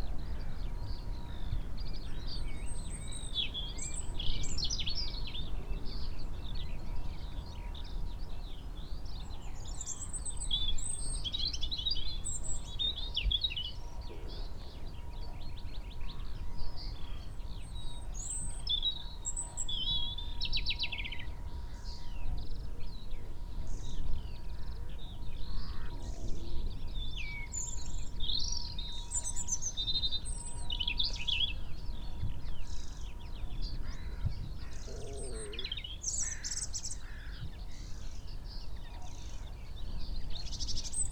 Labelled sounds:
European Robin (Erithacus rubecula)
- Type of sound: song